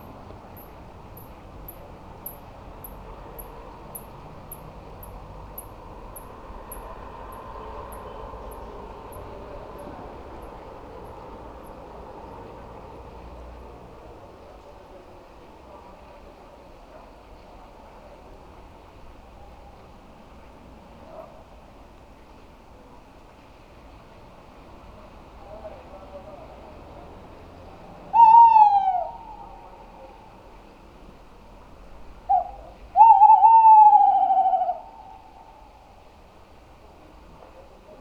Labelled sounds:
Tawny Owl (Strix aluco)
- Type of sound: song